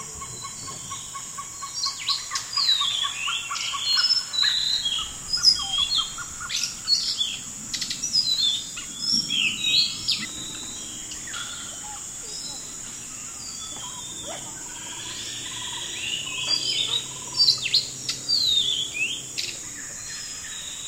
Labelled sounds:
Malaysian Blue Flycatcher (Cyornis turcosus)
- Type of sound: song
- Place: Tenegang tributary, Lower Kinabatangan River, Sabah, Borneo, Malaysia
- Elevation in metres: 10
- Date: 2013-08-22 08:00